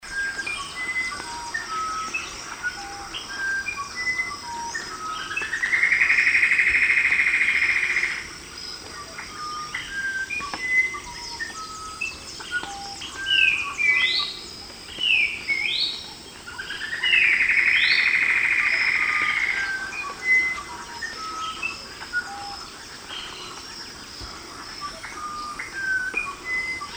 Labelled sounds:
Musician Wren (Cyphorhinus arada)
- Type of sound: song
- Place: Reserva Extrativista Alto Juruá. Foz do Breu, Brazil
- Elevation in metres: 240
- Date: 1999-09-12 06:00
- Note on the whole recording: Forest edge behind settlement - pair - natural song of one bird singing alone most of the time times but sometimes duetting - seen very well - low down (1-2m) in forest edge